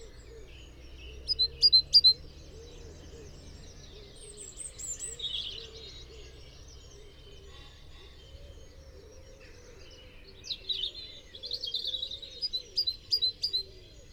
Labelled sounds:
Great Tit (Parus major)
- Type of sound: song